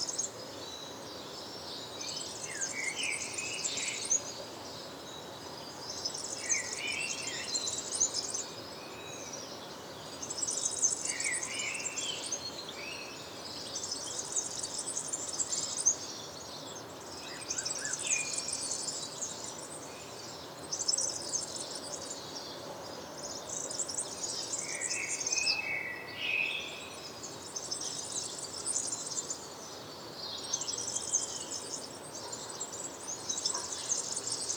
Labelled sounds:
European Serin (Serinus serinus)
- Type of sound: song